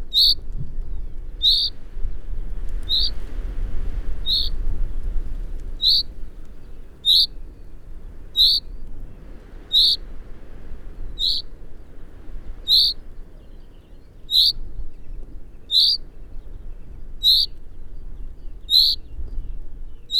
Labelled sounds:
Common Chaffinch (Fringilla coelebs)